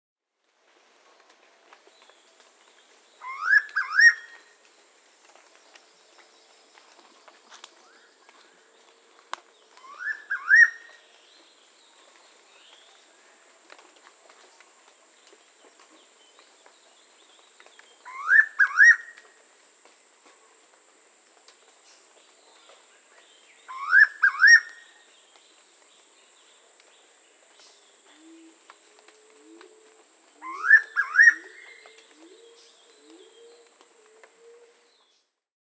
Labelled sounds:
Noisy Pitta (Pitta versicolor)
- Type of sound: song
- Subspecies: intermedia
- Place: Julatten, Mareeba Shire, Queensland, Australia
- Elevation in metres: 460
- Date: 2020-01-15 08:30